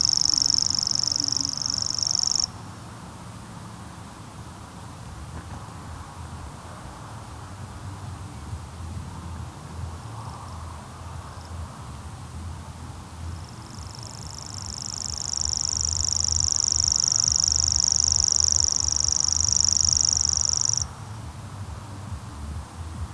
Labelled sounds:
Common Grasshopper Warbler (Locustella naevia)
- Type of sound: song